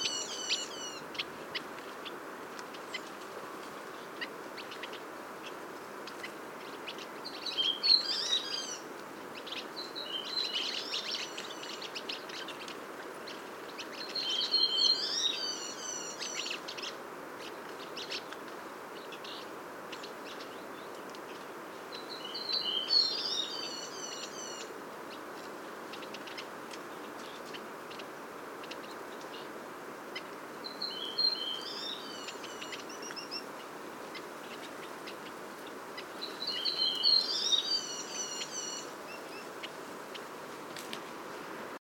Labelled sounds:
Grey-cheeked Fulvetta (Alcippe morrisonia)
- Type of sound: song